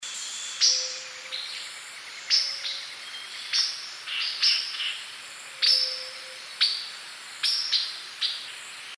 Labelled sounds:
Silver-beaked Tanager (Ramphocelus carbo)
- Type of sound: call
- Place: Igarapé do Limão, Ilha do Curuá, Arquipélago do Bailique, Macapá, Amapá, Brazil
- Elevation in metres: 30
- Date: 1996-11-14 6:40
- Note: DCB 121-17A